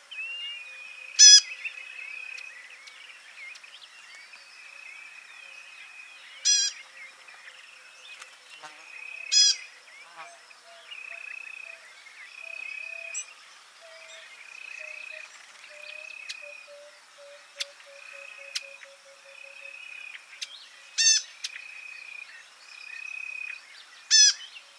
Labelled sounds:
Grey-backed Camaroptera (Camaroptera brevicaudata)
- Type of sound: call